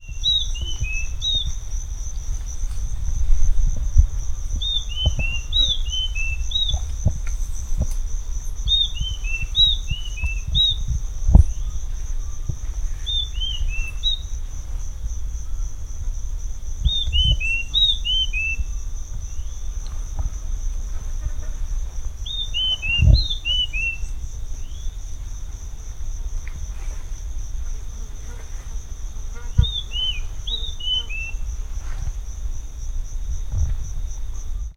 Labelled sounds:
Masked Gnatcatcher (Polioptila dumicola)
- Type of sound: song
- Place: Lagoa da Confusão, Tocantins, Brazil
- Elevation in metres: 180
- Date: 2016-11-13 08:30
- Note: Semiopen secondary bush, a group of three birds